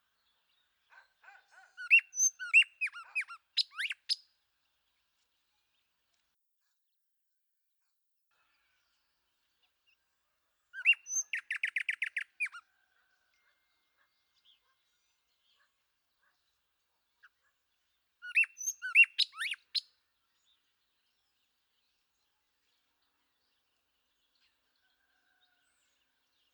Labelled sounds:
Blue Mockingbird (Melanotis caerulescens)
- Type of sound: song
- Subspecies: caerulescens
- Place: Oaxaca, San Augustin Etla, terreno de Golf, Mexico
- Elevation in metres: 1700
- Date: 2021-02-24 07:00